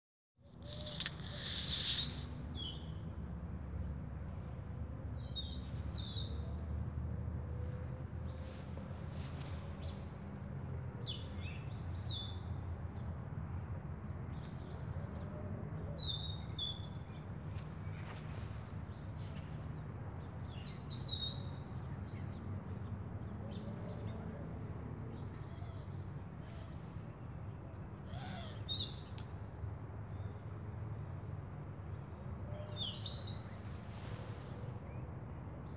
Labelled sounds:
European Robin (Erithacus rubecula)
- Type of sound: song
- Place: Alavi Public Park (near Qom), Qom Province, Iran
- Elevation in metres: 1000
- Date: 2020-11-26 08:00